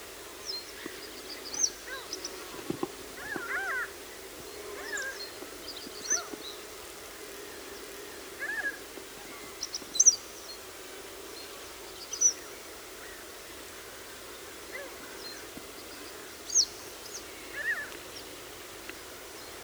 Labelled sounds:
Mediterranean Gull (Ichthyaetus melanocephalus)
- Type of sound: flight call